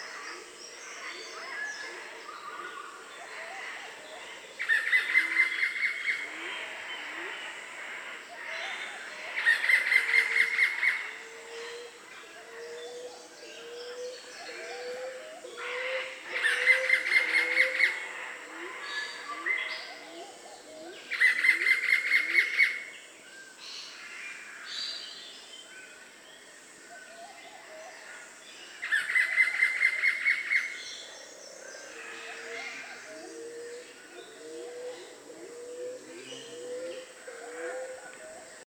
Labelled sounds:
Buff-breasted Paradise Kingfisher (Tanysiptera sylvia)
- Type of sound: call